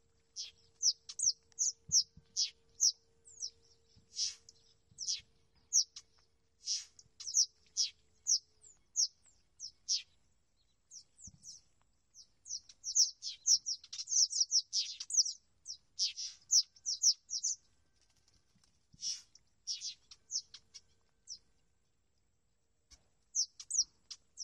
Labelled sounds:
Black-headed Weaver (Ploceus melanocephalus)